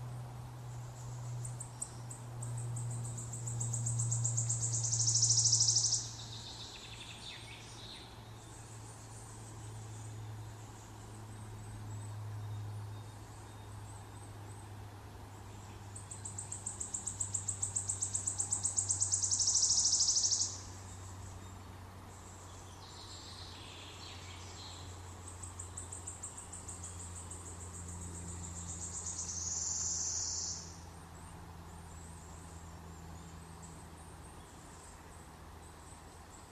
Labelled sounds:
Wood Warbler (Phylloscopus sibilatrix)